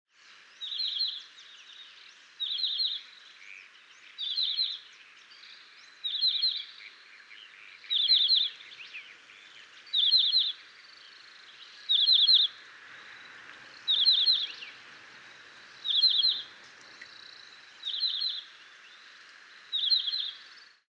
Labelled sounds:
Many-colored Chaco Finch (Saltatricula multicolor)
- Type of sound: song
- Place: San Jose de las Salinas, Córdoba, Argentina
- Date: 2013-10-25 08:00